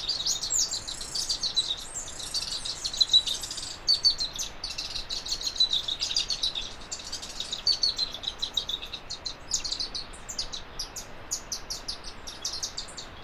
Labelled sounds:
Marcapata Spinetail (Cranioleuca marcapatae)
- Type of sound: call
- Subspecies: marcapatae
- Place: Carrizales, Abra Malaga Area, Cusco, Peru
- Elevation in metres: 3500
- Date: 2011-03-24 08:10
- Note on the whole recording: natural vocalization; agitated calls from a pair of agressively interacting birds